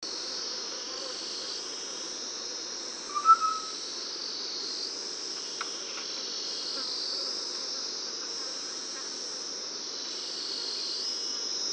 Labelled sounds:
Streak-breasted Scimitar Babbler (Pomatorhinus ruficollis)
- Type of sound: call
- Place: Yongkola Highway at 2800m, Bhutan
- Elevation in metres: 2800
- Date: 2019-11-15 10:50
- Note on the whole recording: Cicadas in the choir